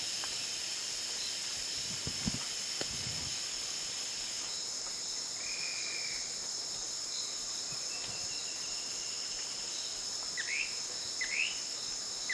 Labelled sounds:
Golden-crowned Manakin (Lepidothrix vilasboasi)
- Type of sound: call